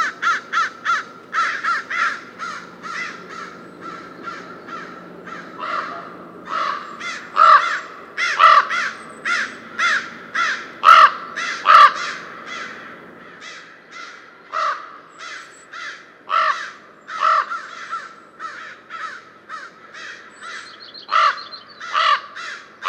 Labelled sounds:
Northern Raven (Corvus corax)
- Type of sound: call